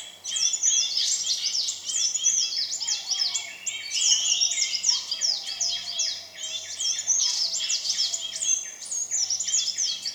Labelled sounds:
Ruby-cheeked Sunbird (Chalcoparia singalensis)
- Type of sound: song